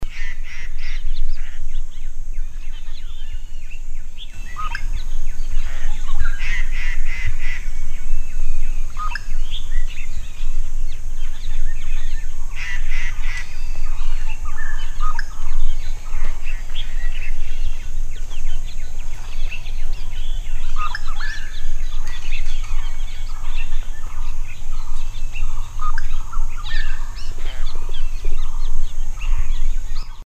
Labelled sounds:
Collared Treepie (Dendrocitta frontalis)
- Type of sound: call
- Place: Digboi Oilfields, Assam, India
- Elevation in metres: 240
- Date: 2011-04-09 07:20